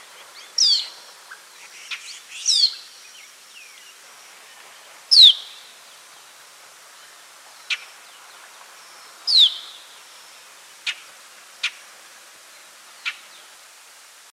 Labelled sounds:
Greyish Baywing (Agelaioides badius)